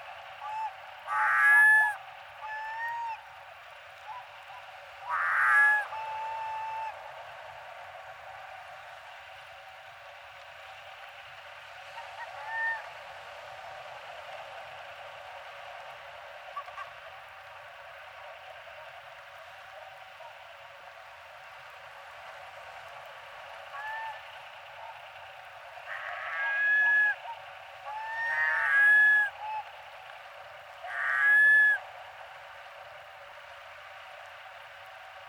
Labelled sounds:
American Herring Gull (Larus smithsonianus)
- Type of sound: call